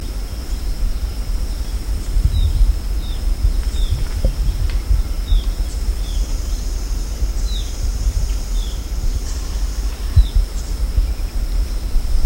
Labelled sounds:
Black-fronted White-eye (Zosterops chrysolaemus)
- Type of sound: call
- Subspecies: chrysolaemus
- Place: Mile 50, Freeport, Papua, Indonesia
- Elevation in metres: 500
- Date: 1997-02-06 08:10
- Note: 4-5 birds quite high up in tree